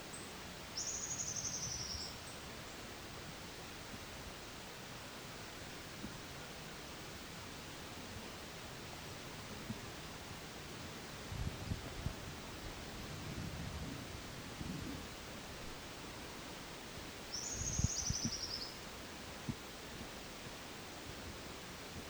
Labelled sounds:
White-browed Gnatcatcher (Polioptila bilineata)
- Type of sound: song